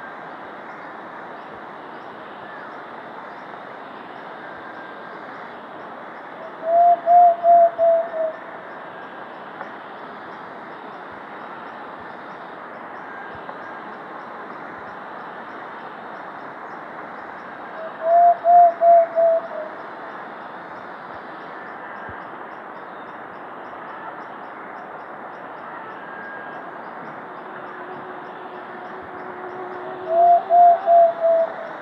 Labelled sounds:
Thrush-like Antpitta (Myrmothera campanisona)